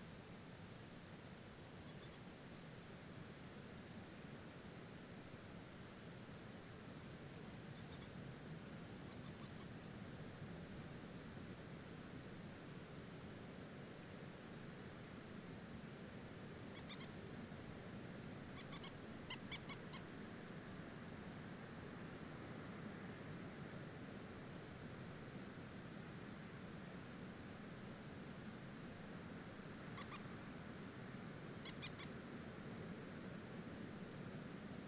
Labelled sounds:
Common Moorhen (Gallinula chloropus)
- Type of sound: nocturnal flight call